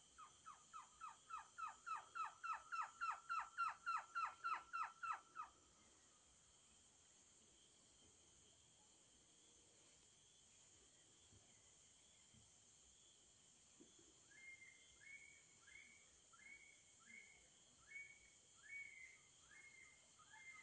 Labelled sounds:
Green-backed Trogon (Trogon viridis)
- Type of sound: song